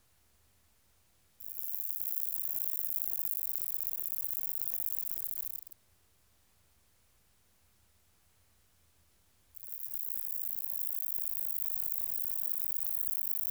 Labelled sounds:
Long-winged Conehead (Conocephalus fuscus)
- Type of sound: calling song